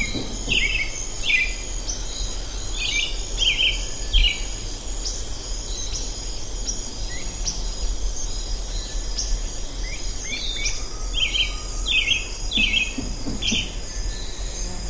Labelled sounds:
Black-billed Thrush (Turdus ignobilis)
- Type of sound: song